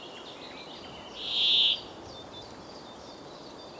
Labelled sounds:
Brambling (Fringilla montifringilla)
- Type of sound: song
- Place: Tartu, Tartu City, Tartu County, Estonia
- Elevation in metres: 40
- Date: 2023-05-03 09:11